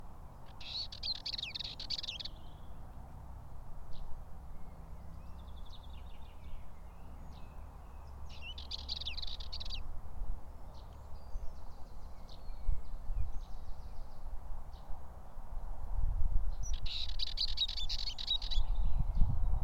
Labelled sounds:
Dartford Warbler (Curruca undata)
- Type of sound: song
- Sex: male
- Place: Acres Down, New Forest, Hampshire, England, United Kingdom
- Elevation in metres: 60
- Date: 2021-05-31 10:30